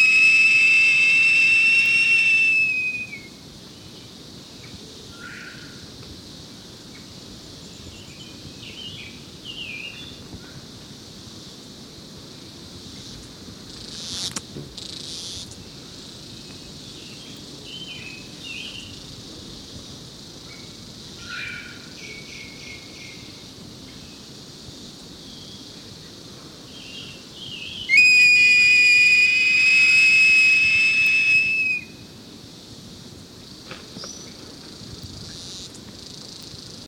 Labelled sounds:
Great Black Hawk (Buteogallus urubitinga)
- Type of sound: call